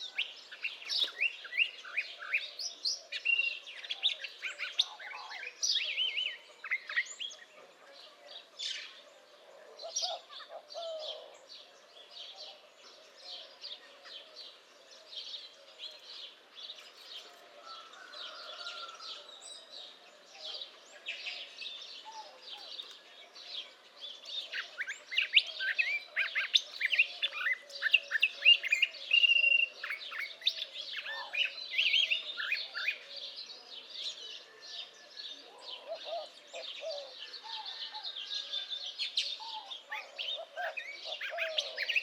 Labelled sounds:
Inca Dove (Columbina inca)